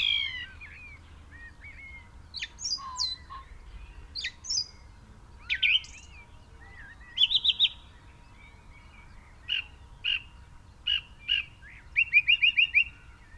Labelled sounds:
Song Thrush (Turdus philomelos)
- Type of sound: song